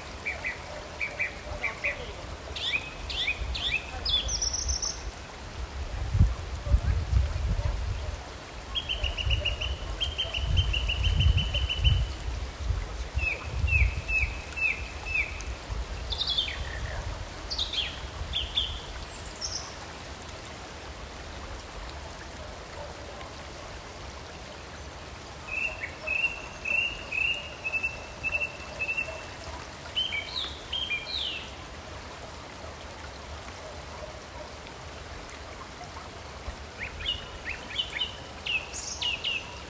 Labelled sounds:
Song Thrush (Turdus philomelos)
- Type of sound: song